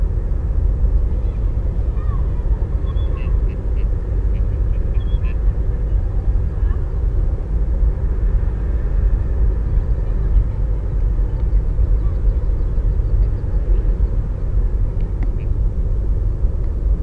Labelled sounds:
Gadwall (Mareca strepera)
- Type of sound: nocturnal flight call
- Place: Devesa de L'Albufera, Valencia, Spain
- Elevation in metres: 0
- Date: 2021-03-15 20:00